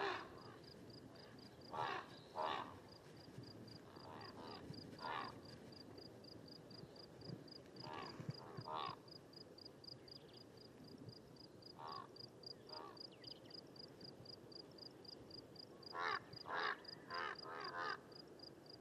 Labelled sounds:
Northern Raven (Corvus corax)
- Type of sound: call